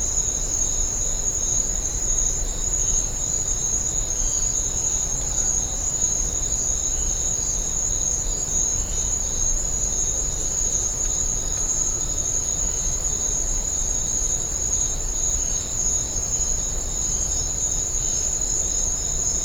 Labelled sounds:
Choco Screech Owl (Megascops centralis)
- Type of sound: song